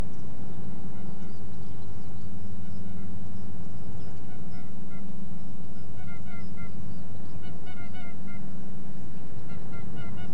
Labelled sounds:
Whooper Swan (Cygnus cygnus)
- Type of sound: flight call
- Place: Carne, Wexford, County Wexford, Ireland
- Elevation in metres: 0
- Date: 2022-09-08 07:30